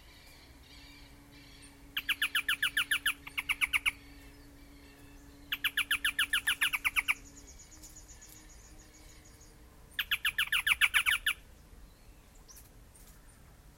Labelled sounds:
Ochre-flanked Tapaculo (Eugralla paradoxa)